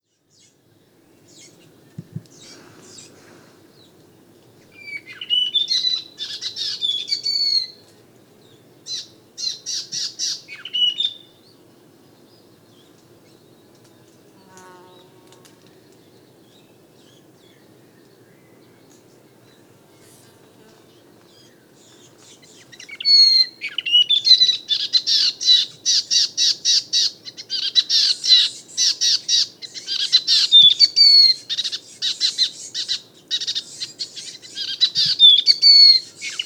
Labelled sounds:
Pipipi (Mohoua novaeseelandiae)
- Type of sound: song
- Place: Chaslands, Clutha District, Otago, New Zealand
- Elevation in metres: 40
- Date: 2016-12-06 06:00
- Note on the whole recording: More than one bird singing - possibly a duet between male and female. Sea roar in the background